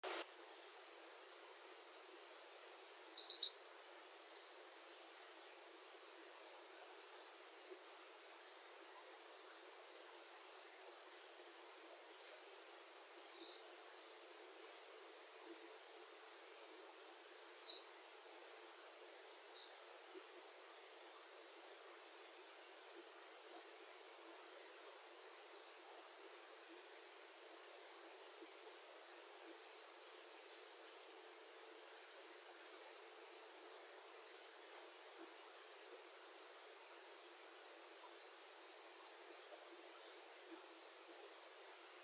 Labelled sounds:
Great Tit (Parus major)
- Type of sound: call, song
- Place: Augsburg, Siebenbrunn-Süd north, Germany
- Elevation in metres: 500
- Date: 2017-10-13 12:00